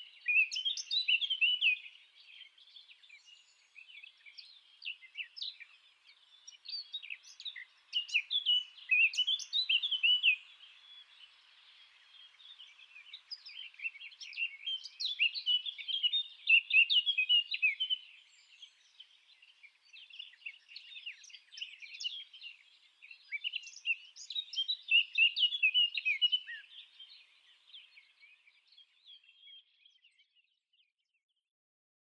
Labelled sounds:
Eurasian Blackcap (Sylvia atricapilla)
- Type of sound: song